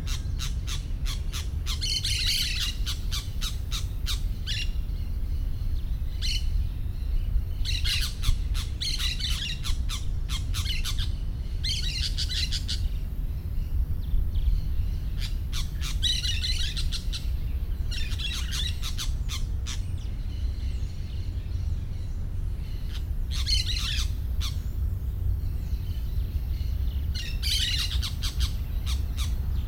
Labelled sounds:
Orange-chinned Parakeet (Brotogeris jugularis)
- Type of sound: song